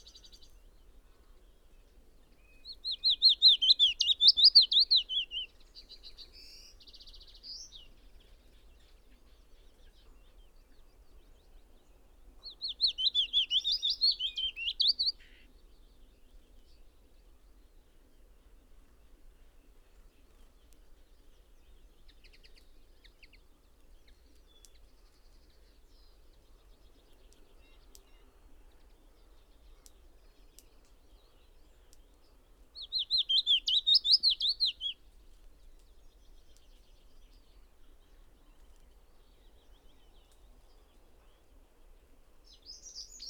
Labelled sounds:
Willow Warbler (Phylloscopus trochilus)
- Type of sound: bill snapping, song
- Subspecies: trochilus
- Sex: male
- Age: adult
- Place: Ryedale District, (near Weaverthorpe), North Yorkshire, England, United Kingdom
- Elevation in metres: 90
- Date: 2020-05-28 07:11